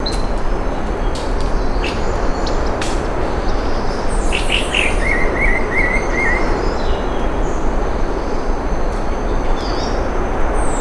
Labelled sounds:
Long-billed Bernieria (Bernieria madagascariensis)
- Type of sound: song
- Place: Bobangira Forest, Madagascar
- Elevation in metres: 3
- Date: 2020-10-28 06:20